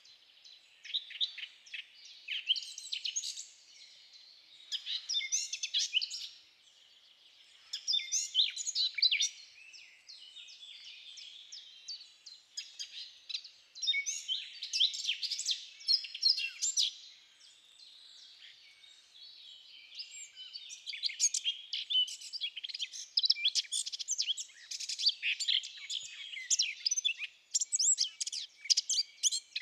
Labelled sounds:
Eurasian Blackcap (Sylvia atricapilla)
- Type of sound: aberrant, imitation, subsong
- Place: Arrondissement de Montbard (near Chassey), Côte-d'Or, Bourgogne-Franche-Comté, France
- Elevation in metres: 340
- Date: 2023-05-25 07:00